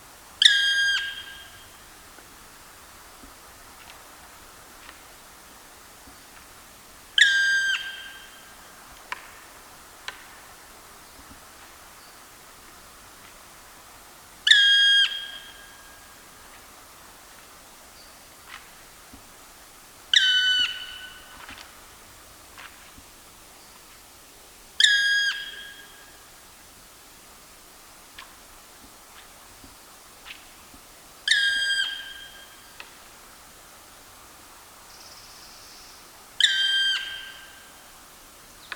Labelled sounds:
Black Woodpecker (Dryocopus martius)